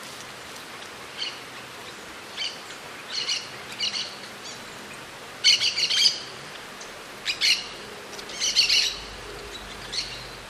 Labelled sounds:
Yellow-chevroned Parakeet (Brotogeris chiriri)
- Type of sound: song
- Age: adult
- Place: Parque Estadual Altamiro de Moura Pacheco, Goianápolis, Goiás, Brazil
- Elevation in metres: 800
- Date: 2022-08-06 7:32